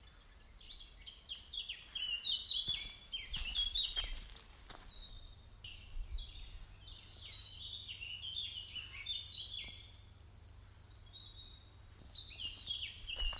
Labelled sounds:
Eurasian Blackcap (Sylvia atricapilla)
- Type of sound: song
- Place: Riserva Naturale dell'Insugherata, Roma, Lazio, Italy
- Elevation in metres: 80
- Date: 2019-04-18 09:30